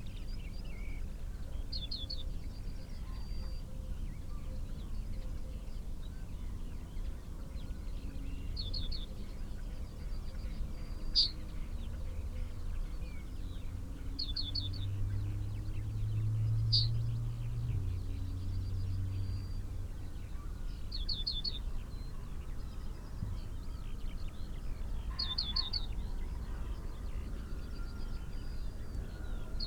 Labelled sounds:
Yellowhammer (Emberiza citrinella)